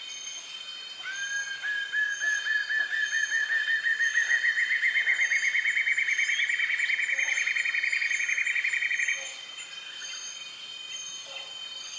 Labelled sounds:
Black-and-yellow Broadbill (Eurylaimus ochromalus)
- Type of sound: song
- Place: Taman Negara NP (near Kuala Tahan), Pahang, Malaysia Pennisular, Malaysia
- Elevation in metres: 90
- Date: 2020-02-16 19:10
- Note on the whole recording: slope in rainforest near the river